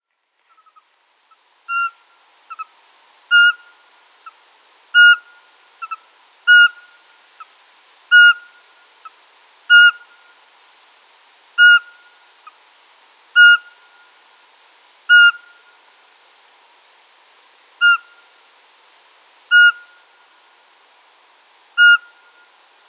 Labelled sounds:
Eurasian Pygmy Owl (Glaucidium passerinum)
- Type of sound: song
- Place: Tromsdalen, Verdal, Nord-Trøndelag, Norway
- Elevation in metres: 260
- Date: 2017-01-27 16:30